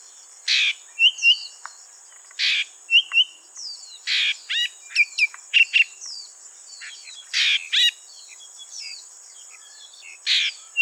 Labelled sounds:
Black Drongo (Dicrurus macrocercus)
- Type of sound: song